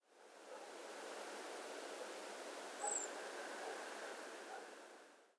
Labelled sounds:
Common Blackbird (Turdus merula)
- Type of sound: nocturnal flight call
- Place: Tychy Hetmańska (near Tychy), Tychy, śląskie, Poland
- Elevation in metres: 260
- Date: 2020-02-27 04:25